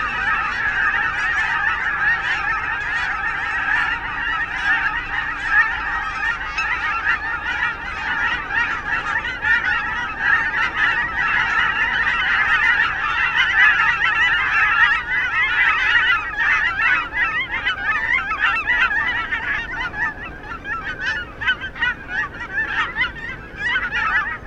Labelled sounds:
Cackling Goose (Branta hutchinsii)
- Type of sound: call